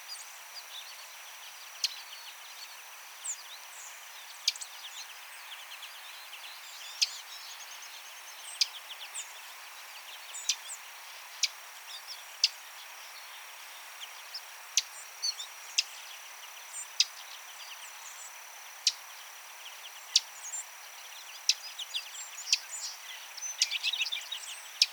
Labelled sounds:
Lincoln's Sparrow (Melospiza lincolnii)